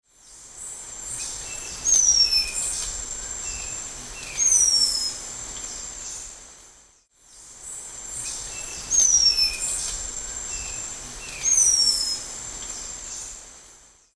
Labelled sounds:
White-whiskered Puffbird (Malacoptila panamensis)
- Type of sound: call, calls
- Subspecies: poliopis
- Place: Esmeraldas: Corriente Grande, Río Guaduero, Ecuador
- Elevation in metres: 350
- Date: 2001-04-28